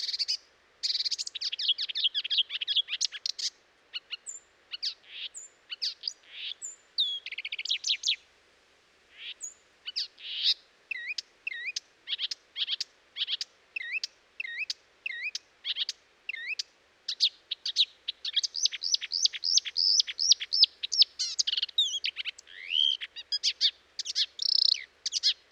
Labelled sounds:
Marsh Warbler (Acrocephalus palustris)
- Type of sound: song